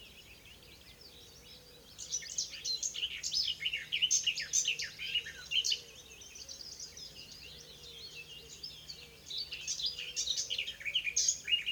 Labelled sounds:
Garden Warbler (Sylvia borin)
- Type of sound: song